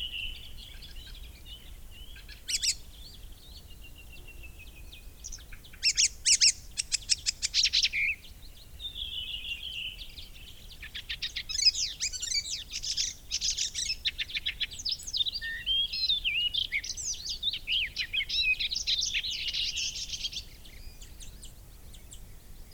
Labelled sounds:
Icterine Warbler (Hippolais icterina)
- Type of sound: song